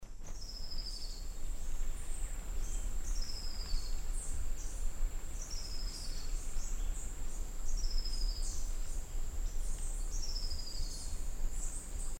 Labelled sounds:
Ochraceous Wren (Troglodytes ochraceus)
- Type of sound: call
- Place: Cuchilla del Lago, cuenca río Bonito, Corregimiento de Balboa, Unguía, Chocó, Colombia
- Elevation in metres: 1150
- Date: 2010-08-06 07:00
- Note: Solitary bird foraging at mid-level into pristine cloud forest